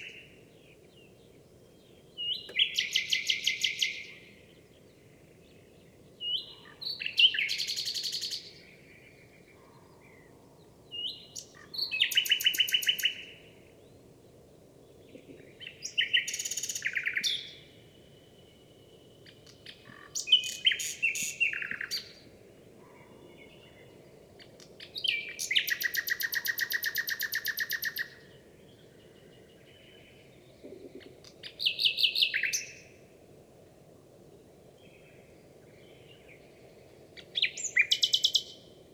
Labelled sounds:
Common Nightingale (Luscinia megarhynchos)
- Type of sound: song